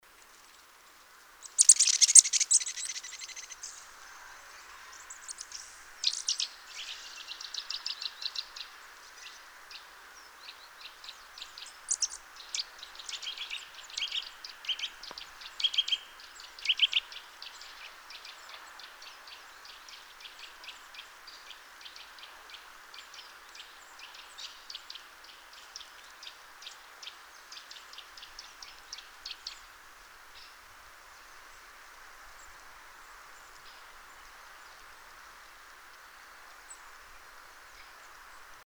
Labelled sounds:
Eurasian Nuthatch (Sitta europaea)
- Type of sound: call, conflict call
- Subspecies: caesia
- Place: Warszawa (near Warsaw), Warszawa, Mazowieckie, Poland
- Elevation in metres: 100
- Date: 2013-02-23 13:00